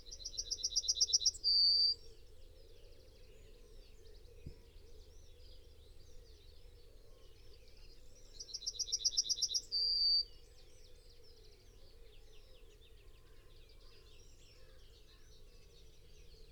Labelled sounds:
Yellowhammer (Emberiza citrinella)
- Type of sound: song